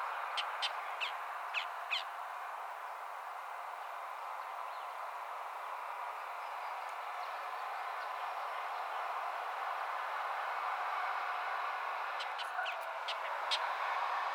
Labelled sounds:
Brown-backed Mockingbird (Mimus dorsalis)
- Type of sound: song